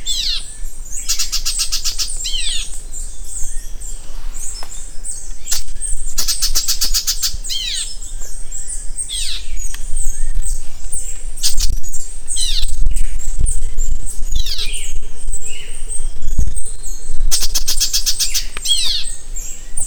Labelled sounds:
Tawny-faced Gnatwren (Microbates cinereiventris)
- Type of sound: song